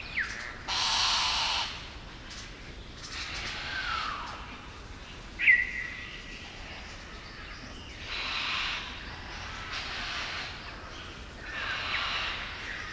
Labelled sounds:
Satin Bowerbird (Ptilonorhynchus violaceus)
- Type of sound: call